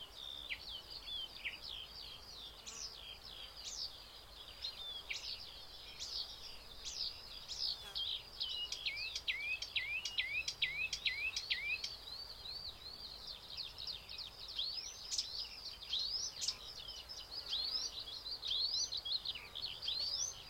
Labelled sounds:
Marsh Warbler (Acrocephalus palustris)
- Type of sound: song